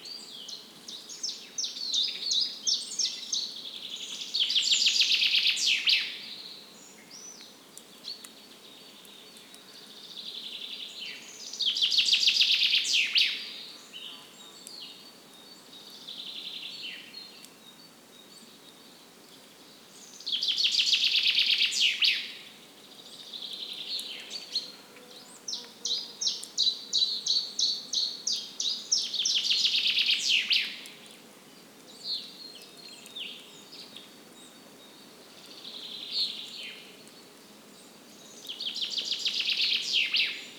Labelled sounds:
Common Chaffinch (Fringilla coelebs)
- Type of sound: song